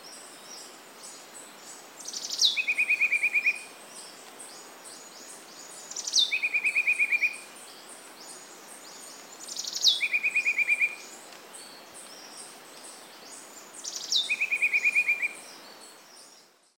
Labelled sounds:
White-breasted Wood Wren (Henicorhina leucosticta)
- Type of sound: song